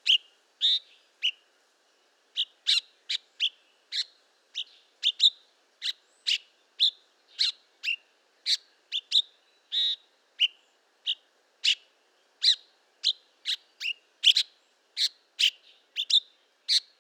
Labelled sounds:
Chestnut Bulbul (Hemixos castanonotus)
- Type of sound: song